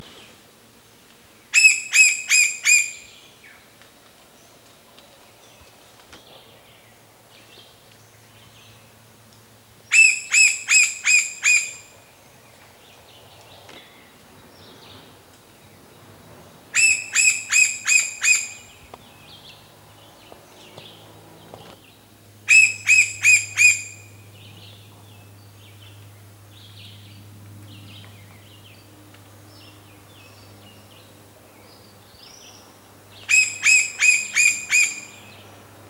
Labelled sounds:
Ochre-backed Woodpecker (Celeus ochraceus)
- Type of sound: song
- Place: Crasto forest, Sergipe, Brazil
- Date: 2004-02-03 09:30
- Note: ID certainty 100%. (Archiv. tape 306 side A track 38 seq. C)